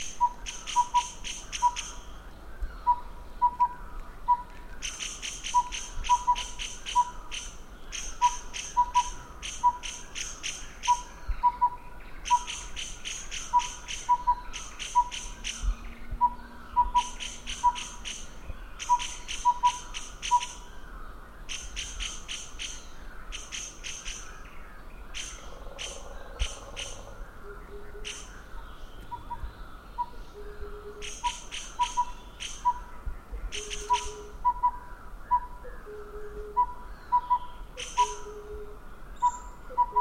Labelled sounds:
Collared Owlet (Taenioptynx brodiei)
- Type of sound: song
- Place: Yongkola, Bhutan
- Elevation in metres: 1700
- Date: 2011-04-05 17:00
- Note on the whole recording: Response to playback. Unfortunately I didn't note what the scolding bird was